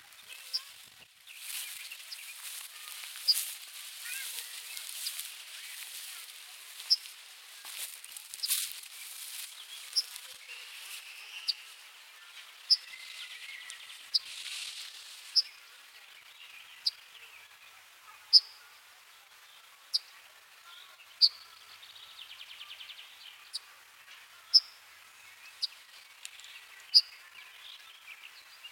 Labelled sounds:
Yellowhammer (Emberiza citrinella)
- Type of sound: call